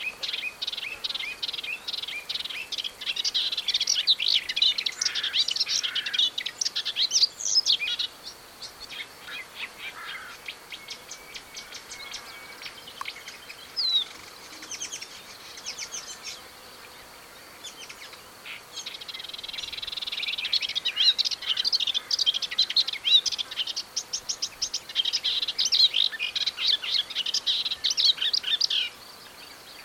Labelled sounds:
Melodious Warbler (Hippolais polyglotta)
- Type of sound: song